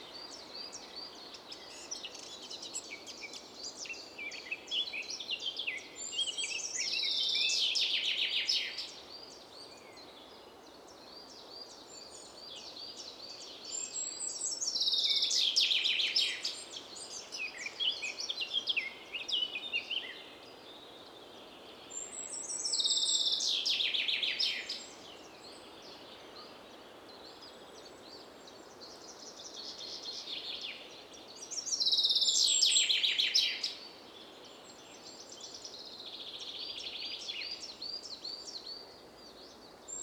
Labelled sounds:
Common Chaffinch (Fringilla coelebs)
- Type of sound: song